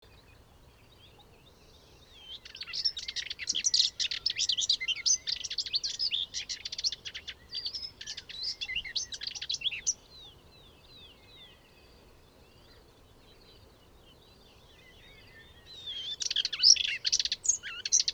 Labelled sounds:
Eastern Subalpine Warbler (Curruca cantillans)
- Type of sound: song
- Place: Saint-May, Drome, Rhone-Alpes, France
- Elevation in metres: 750
- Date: 2013-05-28 07:00